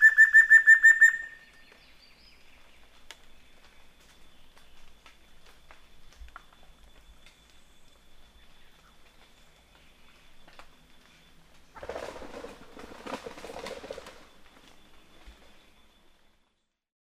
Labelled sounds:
Cryptic Antthrush (Chamaeza meruloides)
- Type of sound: song